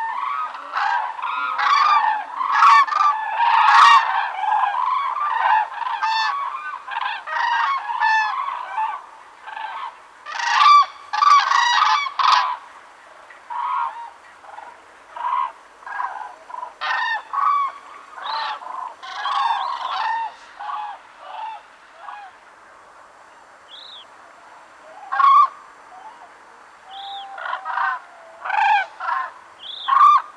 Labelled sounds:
Black-necked Crane (Grus nigricollis)